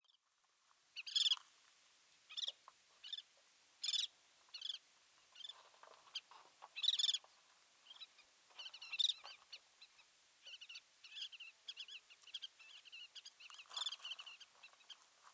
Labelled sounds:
Collared Pratincole (Glareola pratincola)
- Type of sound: alarm call, flight call
- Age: adult
- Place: Ajban Farm, United Arab Emirates
- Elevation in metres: 40
- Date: 2022-05-29 18:00
- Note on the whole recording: Agitation / alarm calls from adults circling edge of area of flooded sabkha, where nesting in interior. Chicks present. High pass filter at 2000Hz/12db applied. Same birds as featured in XC783131